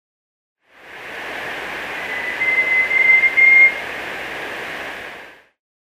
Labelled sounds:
Slaty Robin (Peneothello cyanus)
- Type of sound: call, song
- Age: adult
- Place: Below Tari Gap, Southern Highlands Province, Papua New Guinea
- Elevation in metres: 2200
- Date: 1993-10-07 10:00
- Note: Low-end filtered and amplified because of water noise